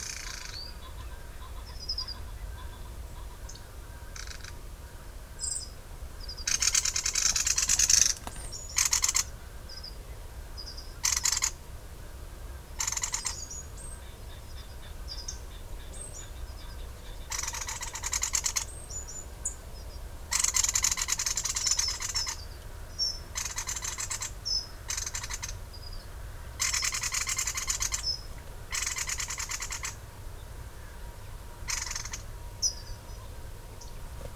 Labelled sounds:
Mistle Thrush (Turdus viscivorus)
- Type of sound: call
- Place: Ryedale District (near Helperthorpe), North Yorkshire, England, United Kingdom
- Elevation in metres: 80
- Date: 2014-10-29 07:03